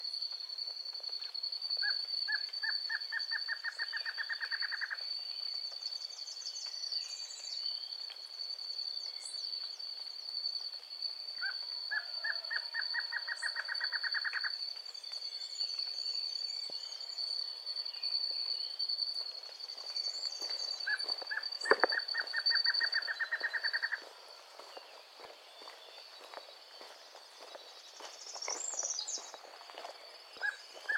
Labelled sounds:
Northern Slaty Antshrike (Thamnophilus punctatus)
- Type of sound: song
- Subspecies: leucogaster
- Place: La Chonta (near Pucabamba), Chinchipe, Zamora Chinchipe, Ecuador
- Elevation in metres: 1200
- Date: 2021-07-18 06:30